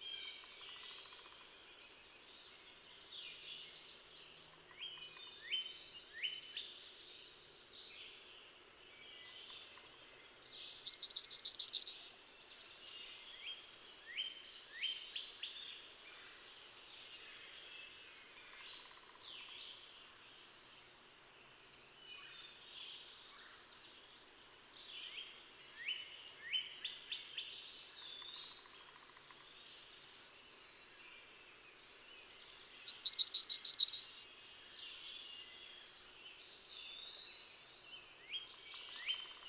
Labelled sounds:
Black-throated Blue Warbler (Setophaga caerulescens)
- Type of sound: song